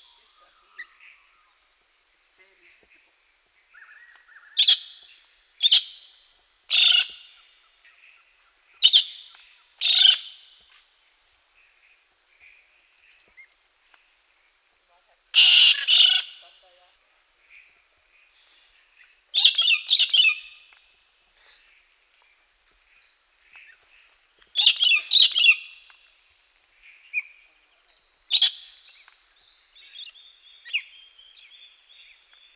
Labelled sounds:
Galah (Eolophus roseicapilla)
- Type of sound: call